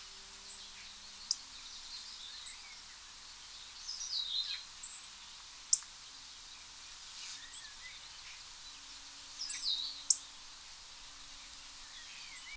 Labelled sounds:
European Robin (Erithacus rubecula)
- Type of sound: begging call
- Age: juvenile
- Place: Welwyn Hatfield (near Hatfield), Hertfordshire, England, United Kingdom
- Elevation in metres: 80
- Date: 2023-06-11 09:02